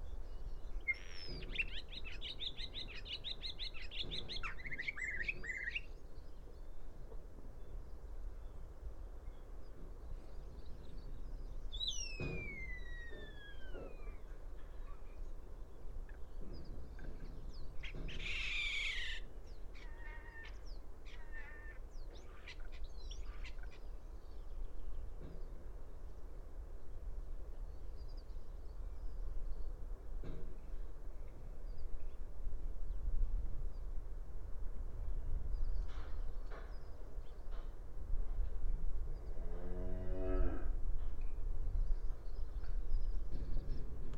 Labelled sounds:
Common Starling (Sturnus vulgaris)